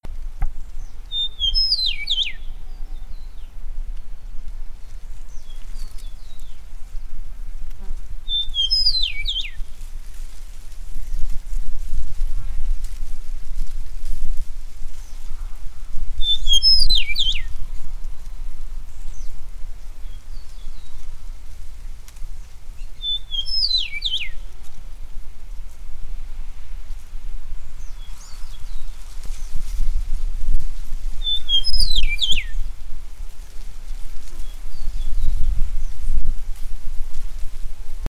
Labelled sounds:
Eastern Meadowlark (Sturnella magna)
- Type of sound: song
- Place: Route de Guatemala (Kourou), French Guiana
- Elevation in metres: 0
- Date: 2013-07-26 10:30
- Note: Pasture in North-East French guiana. Praticola or monticola?